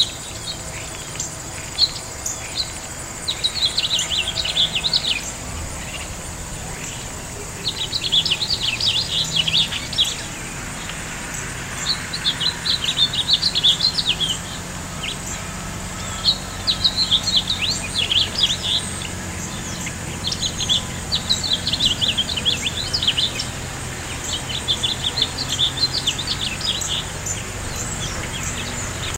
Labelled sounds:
House Finch (Haemorhous mexicanus)